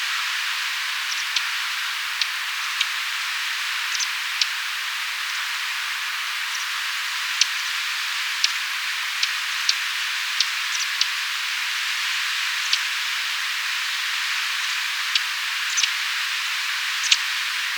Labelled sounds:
Dusky Warbler (Phylloscopus fuscatus)
- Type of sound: call